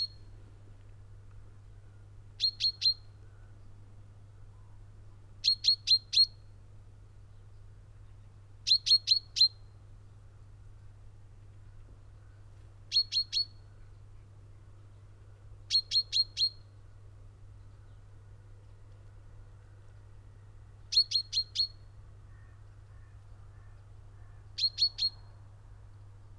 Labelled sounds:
Common Chaffinch (Fringilla coelebs)
- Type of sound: call
- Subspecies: coelebs
- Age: adult
- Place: Ryedale Disrict, (near Helperthorpe), North Yorkshire, England, United Kingdom
- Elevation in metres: 80
- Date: 2021-01-26 08:43